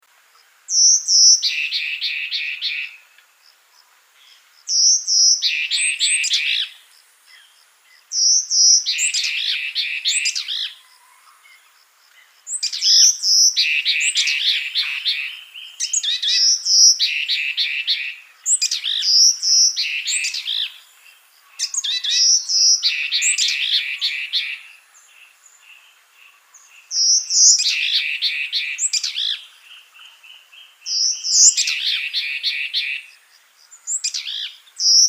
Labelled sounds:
White-bellied Tit (Melaniparus albiventris)
- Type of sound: song
- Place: Taita Hills, Chawia Forest, Kenya
- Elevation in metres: 1600
- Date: 2009-06-26